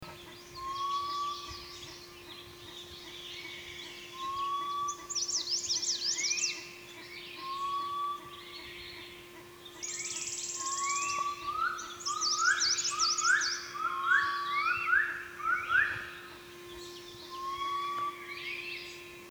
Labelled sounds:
Temminck's Tragopan (Tragopan temminckii)
- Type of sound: call
- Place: Eaglenest Wildlife Sanctuary, Arunachal Pradesh, India
- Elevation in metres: 2700
- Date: 2013-04-26 17:18
- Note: Very quiet calls of a tragopan throughout this track - distant and not very clear